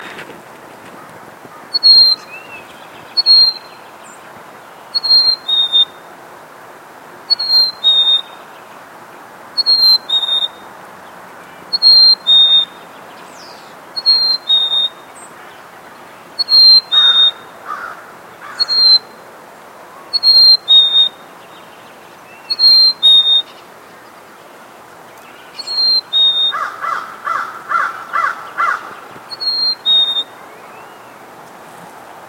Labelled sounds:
Black-capped Chickadee (Poecile atricapillus)
- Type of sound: song
- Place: Peterborough, Peterborough County, Ontario, Canada
- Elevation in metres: 220
- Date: 2016-03-12 07:30
- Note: Singing from edge of trail